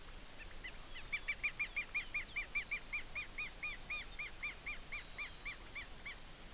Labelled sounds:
Southern Lapwing (Vanellus chilensis)
- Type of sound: call
- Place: Parque Nacional Serra da Canastra, São Roque de Minas, MG, Brazil
- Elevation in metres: 1100
- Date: 2016-11-30 18:00